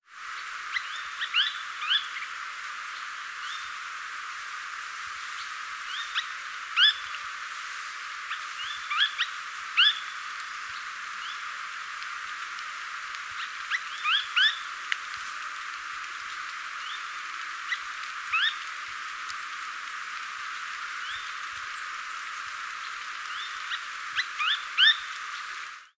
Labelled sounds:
Azara's Spinetail (Synallaxis azarae)
- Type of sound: song
- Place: Paty trail, Huánuco, Peru
- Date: 2008-07-30 17:00
- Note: ID certainty 100%. (Archiv. tape 534 side A track 34 seq. A)